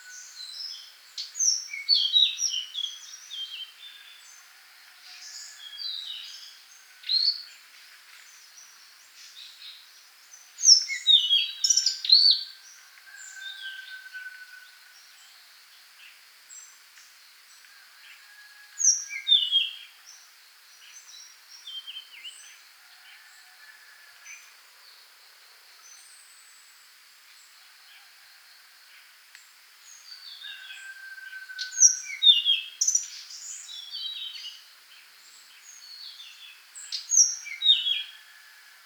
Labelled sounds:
Hainan Blue Flycatcher (Cyornis hainanus)
- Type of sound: song
- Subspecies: hainanus
- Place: Zhanjiang Shi, Guangdong Sheng, China
- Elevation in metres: 30
- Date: 2018-11-27 11:30